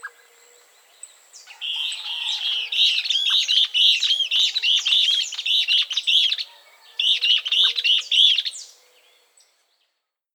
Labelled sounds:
Yellow-bellied Elaenia (Elaenia flavogaster)
- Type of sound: call
- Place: Mana Dulce, Cundinamarca, Colombia
- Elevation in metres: 380
- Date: 2020-03-24 10:00